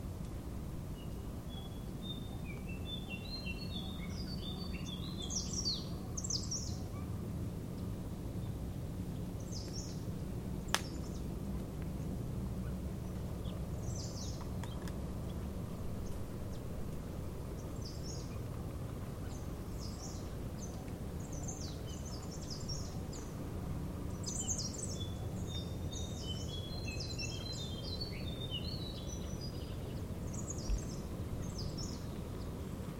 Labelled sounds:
Lesser Shortwing (Brachypteryx leucophris)
- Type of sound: song
- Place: Karera, East Sumba Regency, East Nusa Tenggara, Indonesia
- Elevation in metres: 1100
- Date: 2014-08-02 14:38
- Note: This is the first observation of Lesser Shortwing on Sumba